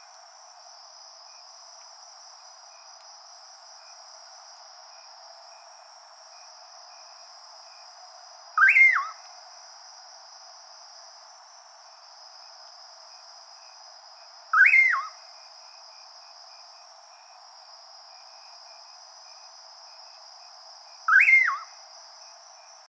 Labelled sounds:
Pauraque (Nyctidromus albicollis)
- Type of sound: song